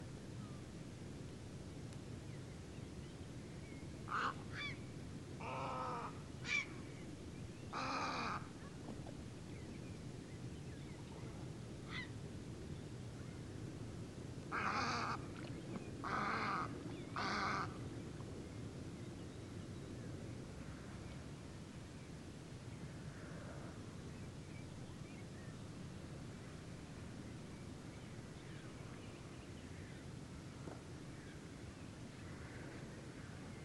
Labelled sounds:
Little Egret (Egretta garzetta)
- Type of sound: flight call
- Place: Ballyvoge, Cork, County Cork, Ireland
- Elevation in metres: 50
- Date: 2022-04-22 07:30